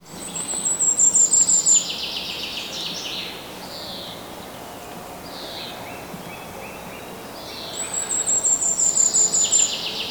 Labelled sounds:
Common Firecrest (Regulus ignicapilla)
- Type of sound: song
- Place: Sjöbo-Knäppan (near Motala), Motala Municipality, Östergötlands län, Sweden
- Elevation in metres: 80
- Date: 2021-04-12 10:05